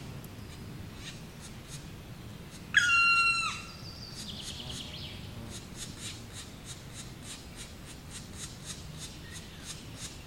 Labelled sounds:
Black Woodpecker (Dryocopus martius)